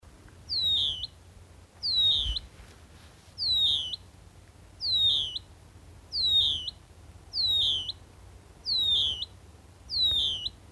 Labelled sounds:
Band-winged Nightjar (Systellura longirostris)
- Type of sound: call, nocturnal flight call
- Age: adult
- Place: Curacaví, Melipilla, Región Metropolitana, Chile
- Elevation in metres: 400
- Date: 2020-12-19 09:30
- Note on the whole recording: Comienza a vocalizar en el crepúsculo, muy sincronizada con la luna, días antes cuando no se asomaba la luna no cantaba